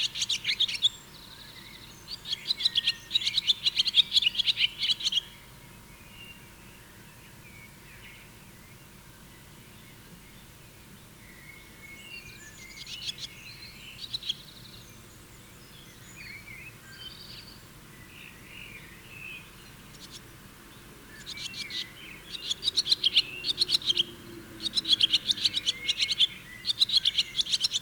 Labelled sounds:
Barn Swallow (Hirundo rustica)
- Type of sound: song